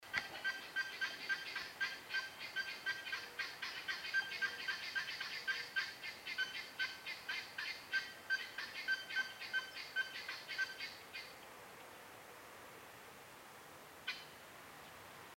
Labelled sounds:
Helmeted Guineafowl (Numida meleagris)
- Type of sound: call
- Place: Paint Creek Trail--Adams to Kern, Oakland County, Michigan, United States
- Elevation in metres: 280
- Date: 2016-06-09 08:00
- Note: Sound coming from dense vegetation. Probably just domestic fowl but I've no idea what it was. Uploaded it because it left me thinking what was it. Editing: None Equipment: Olympus WS-822 digital recorder with Audio-technica ATR 6550 shotgun